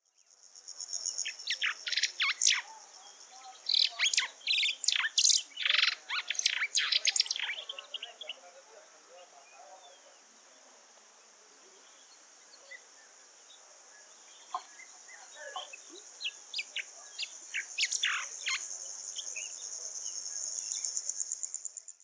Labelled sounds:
White-browed Sparrow-Weaver (Plocepasser mahali)
- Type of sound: call
- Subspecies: melanorhynchus
- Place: Nairobi National Park, Nairobi County, Kenya
- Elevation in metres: 1600
- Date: 2023-04-30 12:00